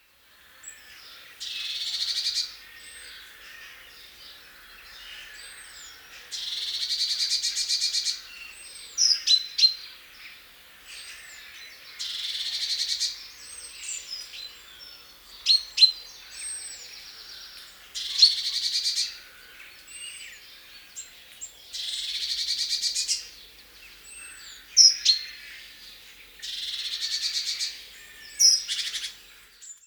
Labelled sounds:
Great Tit (Parus major)
- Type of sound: call
- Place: Maldon District (near Tolleshunt D'Arcy), Essex, England, United Kingdom
- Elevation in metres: 10
- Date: 2014-06-23 05:30